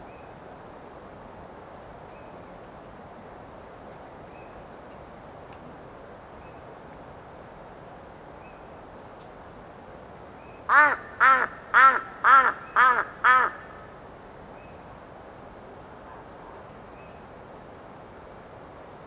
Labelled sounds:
Large-billed Crow (Corvus macrorhynchos)
- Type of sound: call